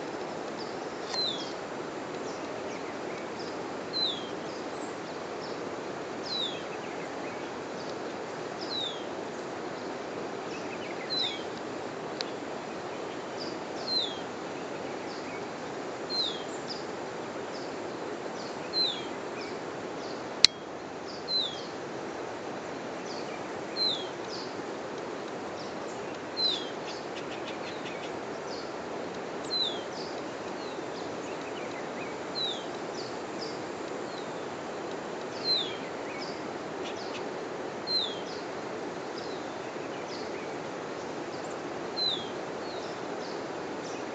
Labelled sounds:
Golden-faced Tyrannulet (Zimmerius chrysops)
- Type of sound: call